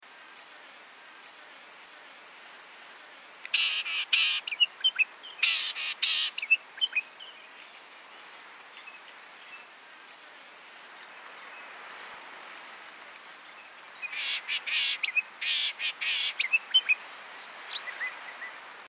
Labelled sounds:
Southern Fiscal (Lanius collaris)
- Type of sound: song
- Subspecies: collaris
- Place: De Hoop Nature Reserve, Overberg DC, Western Cape, South Africa
- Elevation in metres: 20
- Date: 2019-11-18 10:19